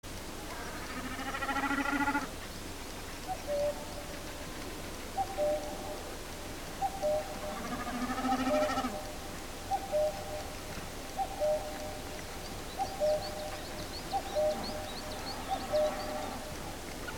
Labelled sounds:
Common Snipe (Gallinago gallinago)
- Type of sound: song
- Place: Khonuu, Momskiy Natsional'nyy Ulus, Respublika Sakha (Yakutiya), Russian Federation
- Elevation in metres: 200
- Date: 2021-06-08 05:00